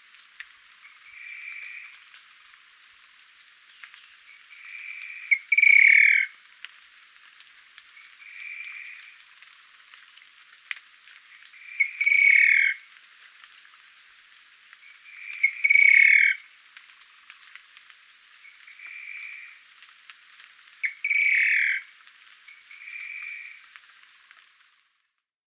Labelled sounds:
Chachapoya Antpitta (Grallaria gravesi)
- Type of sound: song